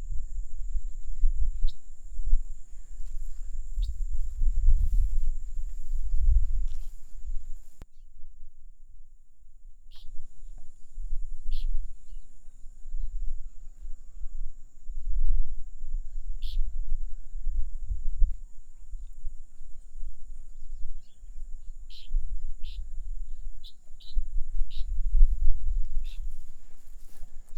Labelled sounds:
Dickcissel (Spiza americana)
- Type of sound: song